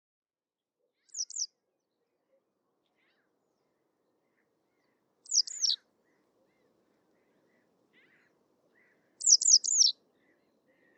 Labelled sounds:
Western Yellow Wagtail (Motacilla flava)
- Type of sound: song
- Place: Daviaud - La Croix Givrand, France
- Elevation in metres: 0
- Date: 2023-04-19 08:33